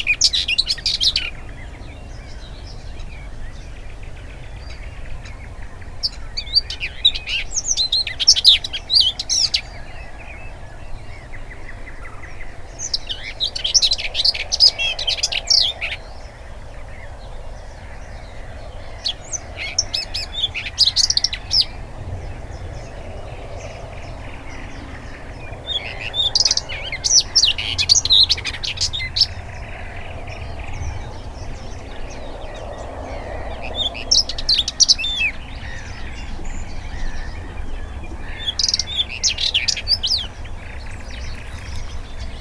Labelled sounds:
Common Whitethroat (Curruca communis)
- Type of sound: song